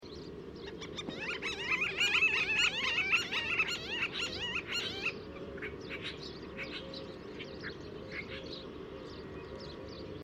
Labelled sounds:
White-tailed Lapwing (Vanellus leucurus)
- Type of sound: call
- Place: Dubai, United Arab Emirates
- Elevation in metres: 70
- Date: 2022-01-29 10:30